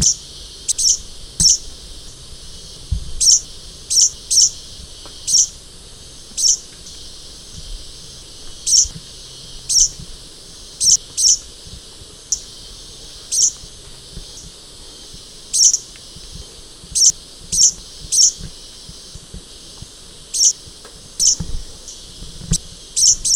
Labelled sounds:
Long-billed Hermit (Phaethornis longirostris)
- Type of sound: song